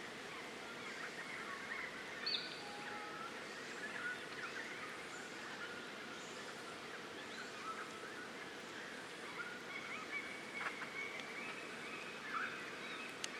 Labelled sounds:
Noisy Friarbird (Philemon corniculatus)